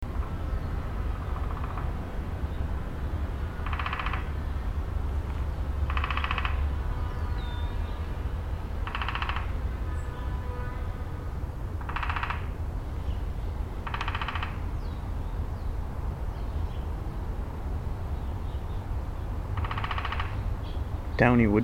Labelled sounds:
Downy Woodpecker (Dryobates pubescens)
- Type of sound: drumming
- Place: 2310 North Wygant Street, North Portland, Multnomah County, Oregon, United States
- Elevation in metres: 60
- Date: 2020-08-19 07:05